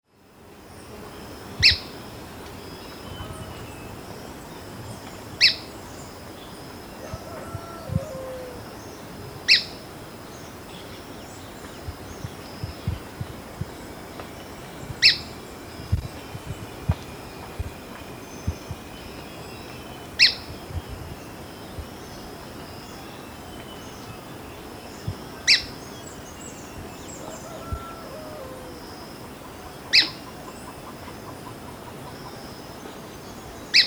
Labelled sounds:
Sulphur-bellied Tyrannulet (Mecocerculus minor)
- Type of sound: call, dawn song
- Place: Carchi: Chilma, Ecuador
- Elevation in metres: 2315
- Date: 2002-02-11 06:40